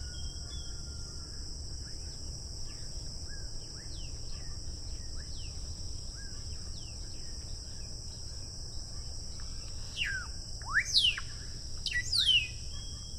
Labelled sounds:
Melodious Blackbird (Dives dives)
- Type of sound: song